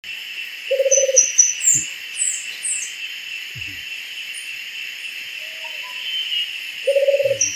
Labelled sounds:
Rufous-capped Motmot (Baryphthengus ruficapillus)
- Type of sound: song
- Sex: male
- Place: Silvânia, Goiás, Floresta Nacional de Silvânia., Brazil
- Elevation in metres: 950
- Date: 2018-10-14 7:04